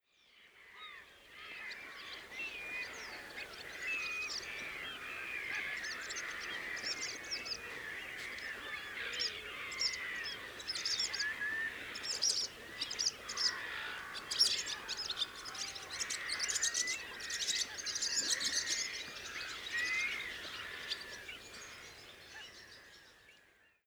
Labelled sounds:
Barn Swallow (Hirundo rustica)
- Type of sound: song
- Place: Sint Jacobiparochie, Waadhoeke, Friesland, Netherlands
- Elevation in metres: 0
- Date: 2022-09-11 8:51